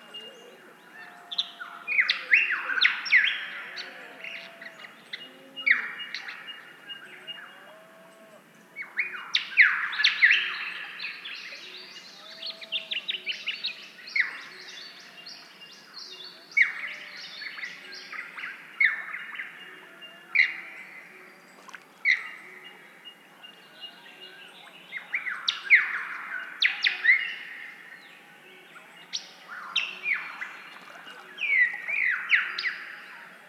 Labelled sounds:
Superb Lyrebird (Menura novaehollandiae)
- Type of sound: song